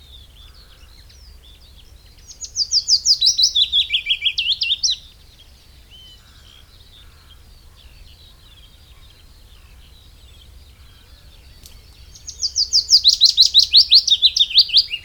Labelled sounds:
Willow Warbler (Phylloscopus trochilus)
- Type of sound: song
- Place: Ryedale District (near West Heslerton), North Yorkshire, England, United Kingdom
- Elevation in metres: 160
- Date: 2017-06-14 05:40